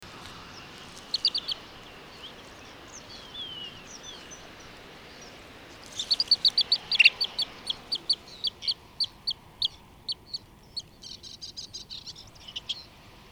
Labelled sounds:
Little Stint (Calidris minuta)
- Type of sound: call
- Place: Bundala National Park, Sri Lanka
- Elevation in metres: 10
- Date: 2014-04-03 17:00